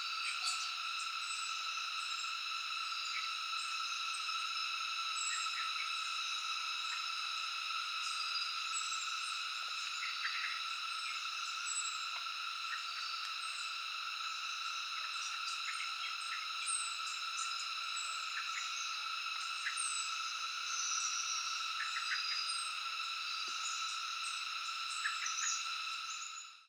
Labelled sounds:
Taiwan Thrush (Turdus niveiceps)
- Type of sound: call